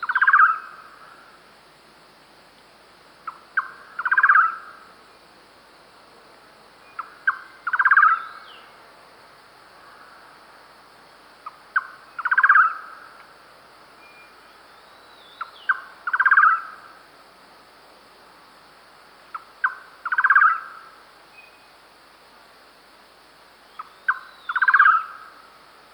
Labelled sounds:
Golden-naped Barbet (Psilopogon pulcherrimus)
- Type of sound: song